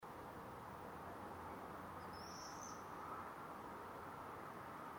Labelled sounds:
Common Swift (Apus apus)
- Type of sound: flight call
- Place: Poznań, Poznań, Wielkopolskie, Poland
- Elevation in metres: 80
- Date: 2020-07-05 04:00